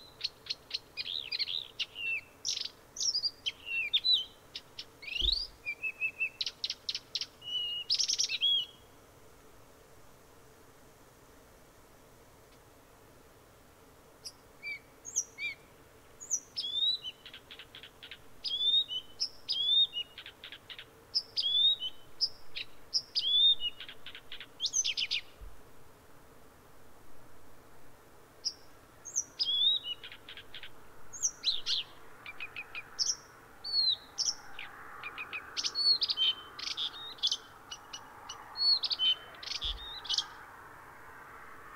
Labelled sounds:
Blyth's Reed Warbler (Acrocephalus dumetorum)